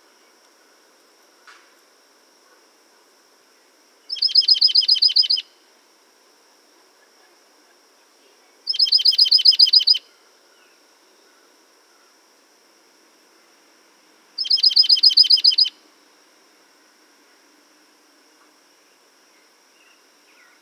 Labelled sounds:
Dark-eyed Junco (Junco hyemalis)
- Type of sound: song